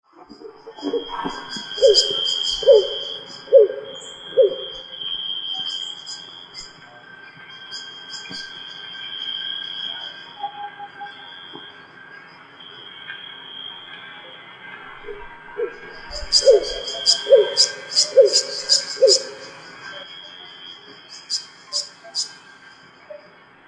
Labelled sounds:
Mottled Owl (Strix virgata)
- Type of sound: song
- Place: La Cumbre, Valle del Cauca, Colombia
- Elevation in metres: 2000
- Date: 2020-01-17 19:00